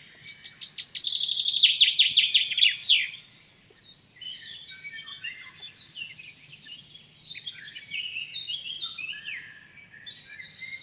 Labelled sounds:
Common Chaffinch (Fringilla coelebs)
- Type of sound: song